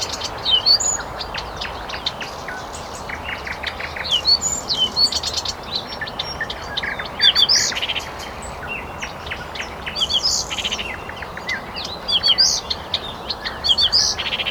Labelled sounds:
Blyth's Reed Warbler (Acrocephalus dumetorum)
- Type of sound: song